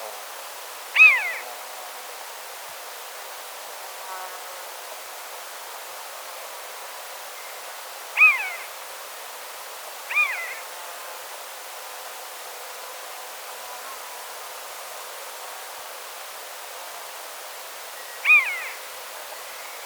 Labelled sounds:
Common Buzzard (Buteo buteo)
- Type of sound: call, flight call
- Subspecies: menetriesi
- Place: Mtskheta-Mtianeti, Georgia
- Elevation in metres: 1500
- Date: 2019-06-06 16:30
- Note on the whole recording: calling bird in flight